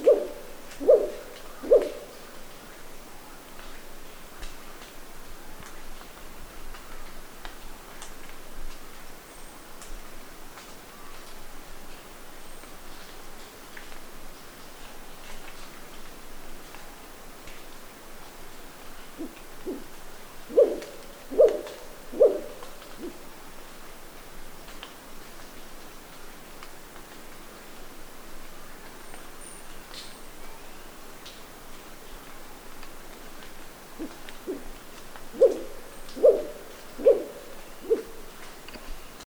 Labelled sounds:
Mottled Owl (Strix virgata)
- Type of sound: song